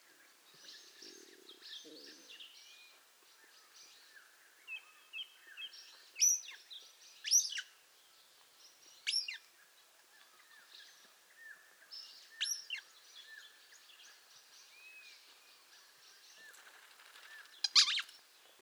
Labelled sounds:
Sulphur-bellied Flycatcher (Myiodynastes luteiventris)
- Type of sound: call